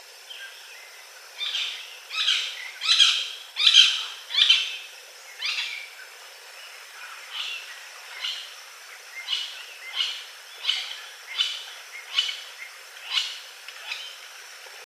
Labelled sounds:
Ochre-backed Woodpecker (Celeus ochraceus)
- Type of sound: call
- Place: nascente ribeirão Monte Santo, Rio Sono, Tocantins, Brazil
- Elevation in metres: 300
- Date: 2016-08-27 06:30